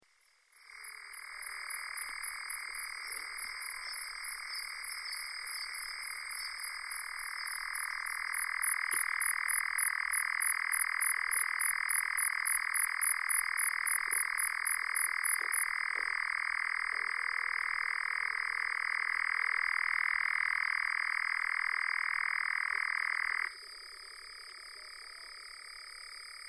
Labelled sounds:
Long-tailed Nightjar (Caprimulgus climacurus)
- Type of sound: song
- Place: Mole National Park, Ghana
- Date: 2022-03-16 19:00